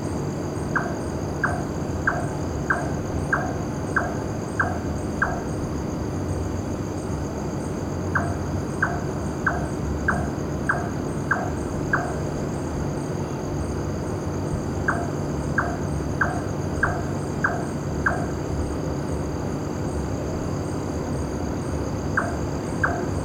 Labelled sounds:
Large-tailed Nightjar (Caprimulgus macrurus)
- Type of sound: call